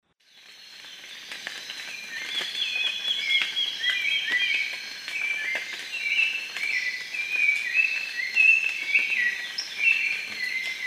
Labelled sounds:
Pale-vented Thrush (Turdus obsoletus)
- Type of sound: song
- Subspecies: parambanus
- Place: Esmeraldas: Playa de Oro, foothill zone ca. 7 km E of village, Río Santiago, Ecuador
- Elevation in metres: 450
- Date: 1997-06-22